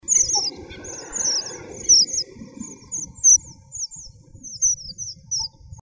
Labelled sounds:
Red Avadavat (Amandava amandava)
- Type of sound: flight call
- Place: Sangli, Sangli, Maharashtra, India
- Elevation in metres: 550
- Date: 2013-12-10 08:00
- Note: This species feed on ground or in reeds in flock. When they take off they use give some call to communicate one another